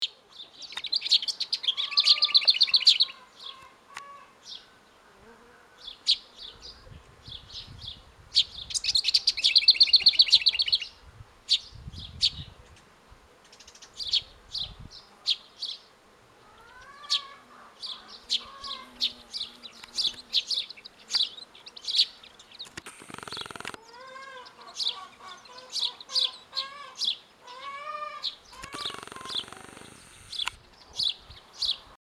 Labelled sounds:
Lesser Whitethroat (Curruca curruca)
- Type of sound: song
- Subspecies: curruca
- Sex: male
- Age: adult
- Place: Toky, Pidvolochys'kyi district, Ternopil's'ka oblast, Ukraine
- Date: 2022-05-11 12:56